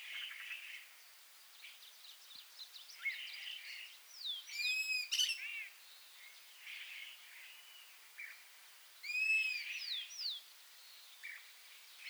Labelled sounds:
Dusky-capped Flycatcher (Myiarchus tuberculifer)
- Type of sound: call